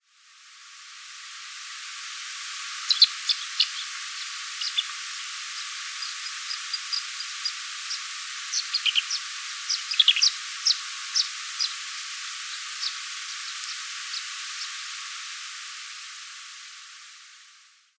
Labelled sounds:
Buffy Pipit (Anthus vaalensis)
- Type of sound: call
- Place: City of Matlosana (near Klerksdorp), Southern DC, North West, South Africa
- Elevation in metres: 1400
- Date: 2021-05-15 15:30
- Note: Calling from fence along gravel road